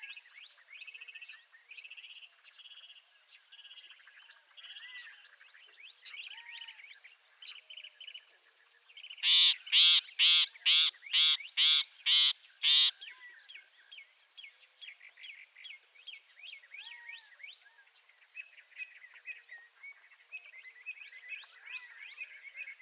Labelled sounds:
Loggerhead Shrike (Lanius ludovicianus)
- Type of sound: call